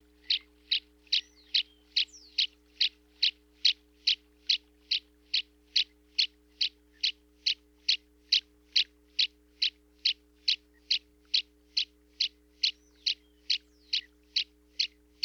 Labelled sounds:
Jalca Tapaculo (Scytalopus frankeae)
- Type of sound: song
- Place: Apaya Road Pass, Concepción Province, Junin, Peru
- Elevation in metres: 3900
- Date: 2018-03-09 08:30